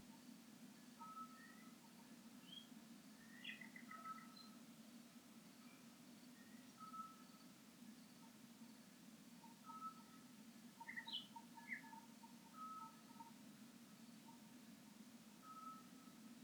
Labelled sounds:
Eurasian Scops Owl (Otus scops)
- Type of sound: song
- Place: Finca Suertetierra, Spain
- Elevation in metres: 110
- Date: 2020-03-27 04:00